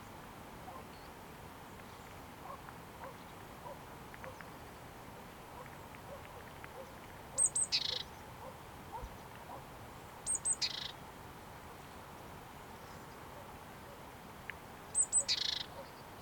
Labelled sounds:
Great Tit (Parus major)
- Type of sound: call